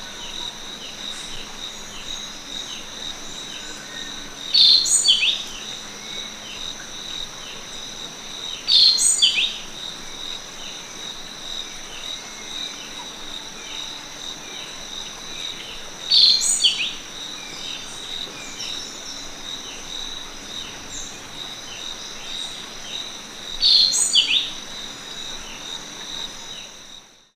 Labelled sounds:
Orange-billed Nightingale-Thrush (Catharus aurantiirostris)
- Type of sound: song